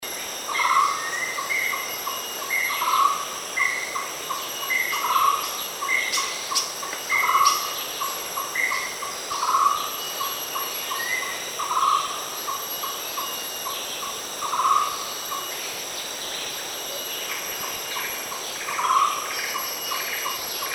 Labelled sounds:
Yellow-crowned Barbet (Psilopogon henricii)
- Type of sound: song
- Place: Poring Hot Springs, Sabah, Malaysia
- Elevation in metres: 600
- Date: 1982-11-23 10:30
- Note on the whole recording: At forest edge behind the hotsprings